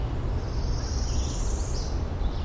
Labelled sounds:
Northern Parula (Setophaga americana)
- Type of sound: song
- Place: Ile Sainte-Hélène, Canada
- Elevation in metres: 10
- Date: 2015-05-25 09:00